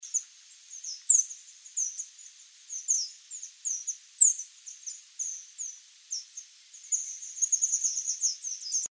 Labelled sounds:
Gilt-edged Tanager (Tangara cyanoventris)
- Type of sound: call
- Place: Boa Nova wet forest, Bahia, Brazil
- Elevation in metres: 800
- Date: 2011-08-05